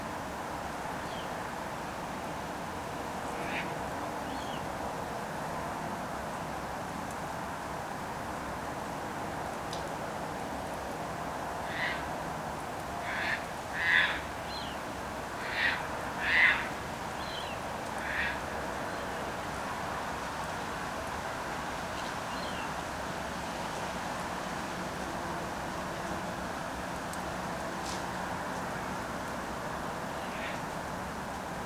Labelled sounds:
Caspian Tern (Hydroprogne caspia)
- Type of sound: nocturnal flight call
- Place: Dunkerque, Nord, Hauts-de-France, France
- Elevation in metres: 10
- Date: 2021-09-14 02:03
- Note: adult + young